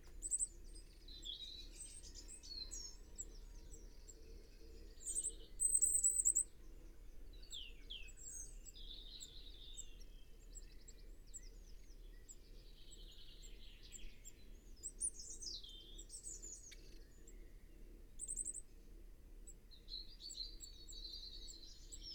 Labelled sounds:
Coal Tit (Periparus ater)